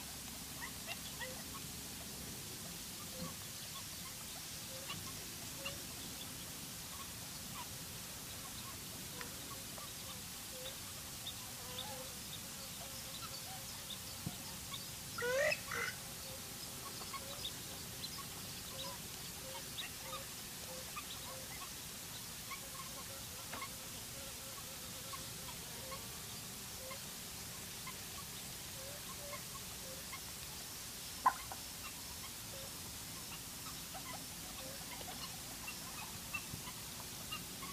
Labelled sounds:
Black-winged Stilt (Himantopus himantopus)
- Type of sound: call